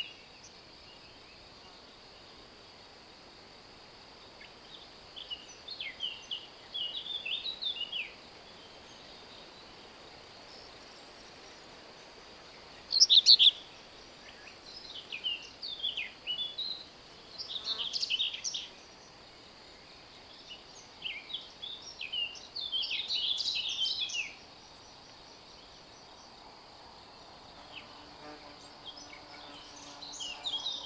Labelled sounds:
Common Whitethroat (Curruca communis)